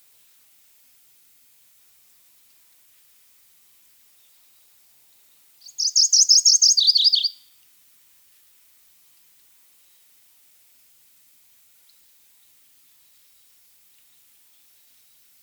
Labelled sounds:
MacGillivray's Warbler (Geothlypis tolmiei)
- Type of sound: song